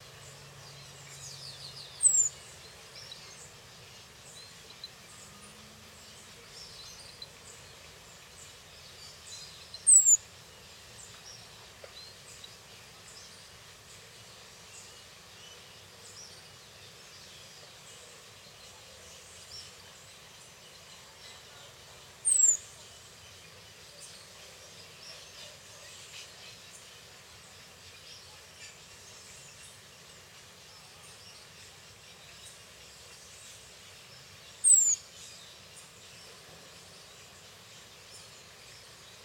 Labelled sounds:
Scaly-breasted Thrasher (Allenia fusca)
- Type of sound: call
- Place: Castries, St Lucia
- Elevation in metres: 20
- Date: 2005-07-05 16:00
- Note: high-pitched 'tseer' call while preening